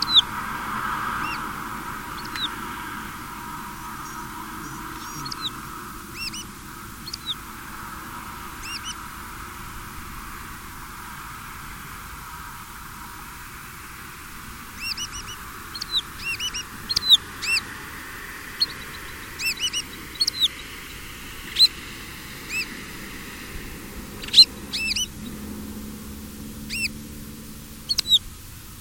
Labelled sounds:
White-rumped Snowfinch (Onychostruthus taczanowskii)